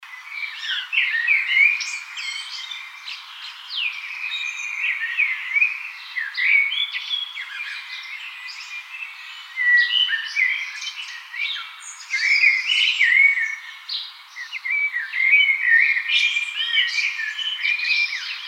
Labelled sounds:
Common Blackbird (Turdus merula)
- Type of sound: song
- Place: Augsburg, Vogelmauer 13, Germany
- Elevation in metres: 480
- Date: 2015-04-05
- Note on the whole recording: "song with whistle-tones" -- in neighbours garden -- sound was trapped >> whistle-tones at: 0:34, 0:39, 0:40, 0:49, 1:24, 1:59, 2:21, 2:43